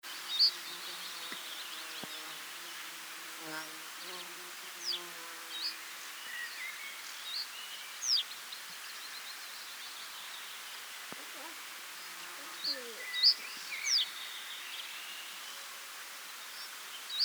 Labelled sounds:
Common Reed Bunting (Emberiza schoeniclus)
- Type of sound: song
- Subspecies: stresemanni
- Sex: male
- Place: Urszulin (near Zabrodzie), Włodawa County, Lublin Voivodeship, Poland
- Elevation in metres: 170
- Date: 2013-05-19 17:20
- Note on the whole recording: Subspecies probable